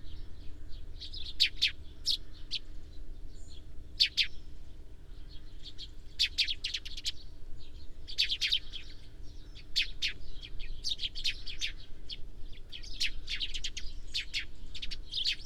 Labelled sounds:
Eurasian Tree Sparrow (Passer montanus)
- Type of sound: call